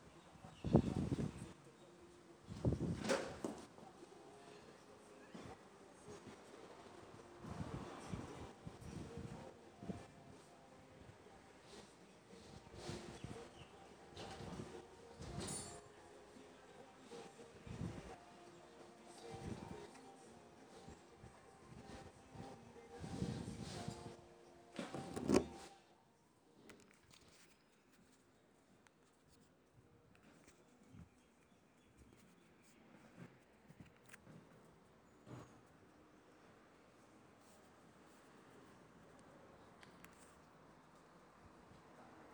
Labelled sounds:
Common Myna (Acridotheres tristis)
- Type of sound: song